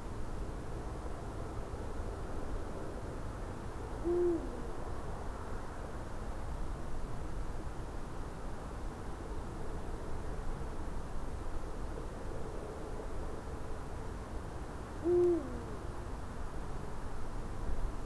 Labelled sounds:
Eurasian Eagle-Owl (Bubo bubo)
- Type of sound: song